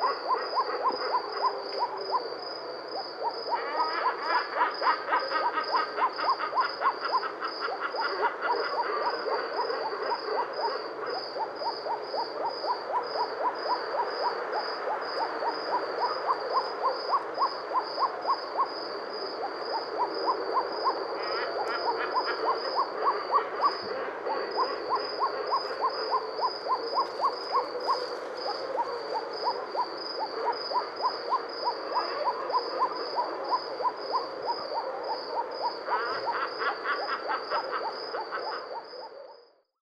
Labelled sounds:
Freckled Nightjar (Caprimulgus tristigma)
- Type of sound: song